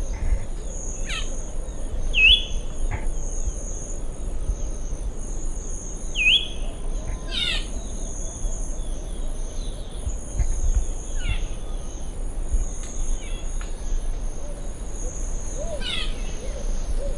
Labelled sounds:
Micronesian Starling (Aplonis opaca)
- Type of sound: call